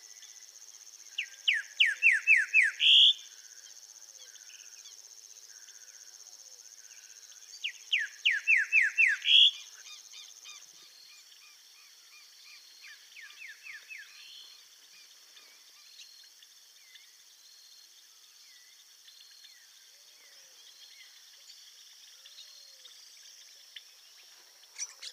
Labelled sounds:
Blue-grey Saltator (Saltator coerulescens)